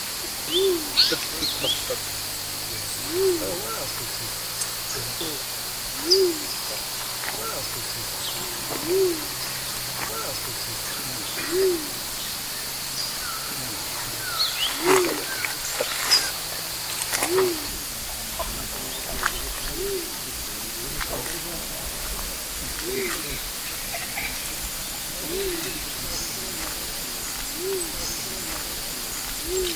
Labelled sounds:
Banded Fruit Dove (Ptilinopus cinctus)
- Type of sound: call
- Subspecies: everetti
- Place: Apui, Alor, Indonesia
- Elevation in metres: 1100
- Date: 2014-10-10 16:30